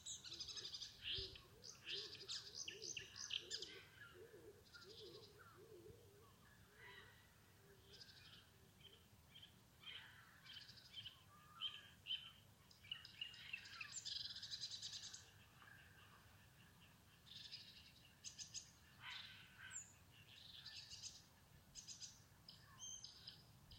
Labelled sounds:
Marsh Warbler (Acrocephalus palustris)
- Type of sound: song